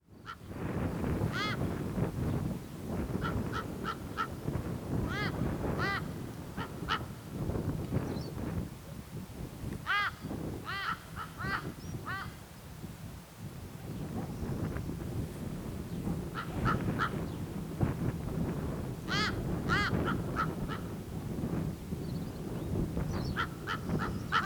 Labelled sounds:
Northern Raven (Corvus corax)
- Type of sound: flight call
- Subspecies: tingitanus
- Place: Maxorata (near La Oliva), Las Palmas, Canarias, Spain
- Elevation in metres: 220
- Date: 2016-04-18 17:00